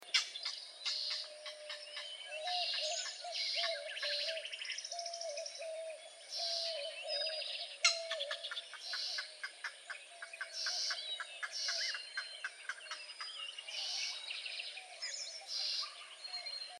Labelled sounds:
Green Heron (Butorides virescens)
- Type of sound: call
- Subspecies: anthonyi
- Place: Tesia, Rio Mayo, Sonora, Mexico
- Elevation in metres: 50
- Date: 2019-07-20 07:29